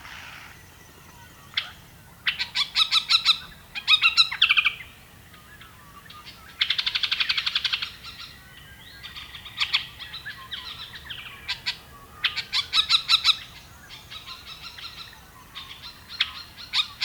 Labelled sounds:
Purple-gaped Honeyeater (Lichenostomus cratitius)